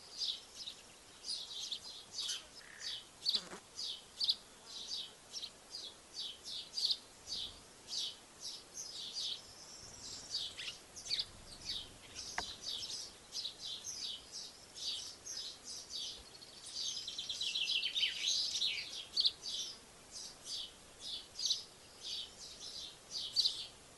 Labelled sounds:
House Sparrow (Passer domesticus)